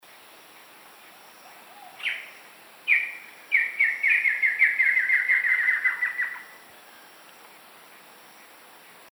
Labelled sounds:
White-lined Antbird (Myrmoborus lophotes)
- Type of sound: call, duet
- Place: Rio Chandless, Parque Estadual Chandless, Manoel Urbano, Acre, Brazil
- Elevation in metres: 200
- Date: 2008-02-17 10:10
- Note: DCB 603-5